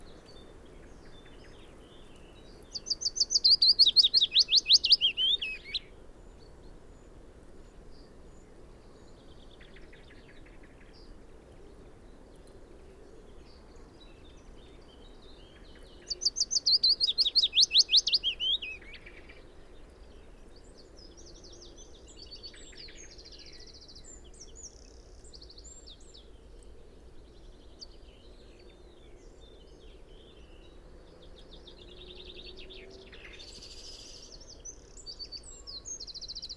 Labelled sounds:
Willow Warbler (Phylloscopus trochilus)
- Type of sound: song
- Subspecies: trochilus
- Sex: male
- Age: adult
- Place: Ryedale District (near West Lutton), North Yorkshire, England, United Kingdom
- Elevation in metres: 90
- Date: 2022-05-12 07:16
- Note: Willow warbler song ... not edited ... back ground noise